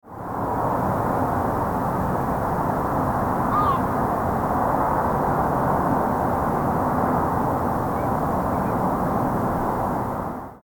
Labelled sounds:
Eurasian Bittern (Botaurus stellaris)
- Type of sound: nocturnal flight call
- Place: Pihlajamäki, Helsinki, Uusimaa, Finland
- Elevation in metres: 40
- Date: 2020-05-03 22:59